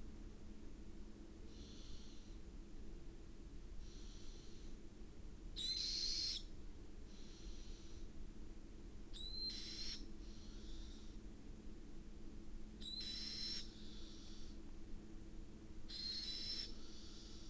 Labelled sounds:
Little Owl (Athene noctua)
- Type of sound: call